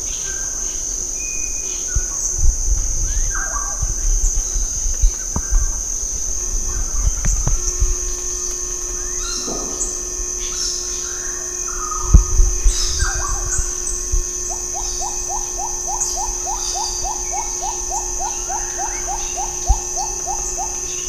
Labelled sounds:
Amboyna Cuckoo-Dove (Macropygia amboinensis)
- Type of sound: song